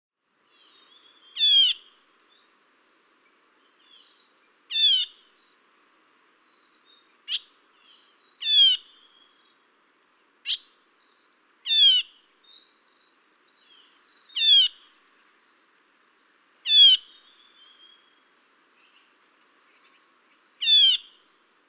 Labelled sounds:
Stripe-throated Yuhina (Yuhina gularis)
- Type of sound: call
- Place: Eagle Nest pass area, Arrunachal Pradesh, India
- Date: 2018-03-31 07:00
- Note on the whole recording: Call, first perched then in flight